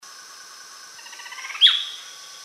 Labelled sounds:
Greyish Mourner (Rhytipterna simplex)
- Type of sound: song
- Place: Parque Nacional do Monte Pascoal, Porto Seguro, Bahia, Brazil
- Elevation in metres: 160
- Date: 2012-07-17 17:03
- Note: DCB 658-15c